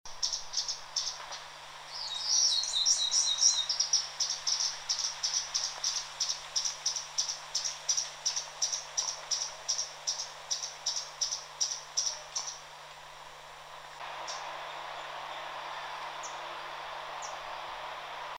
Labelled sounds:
Rodrigues Fody (Foudia flavicans)
- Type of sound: call, song
- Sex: male
- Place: Rodrigues I, Mauritius
- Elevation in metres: 80
- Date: 2002-03-04 11:00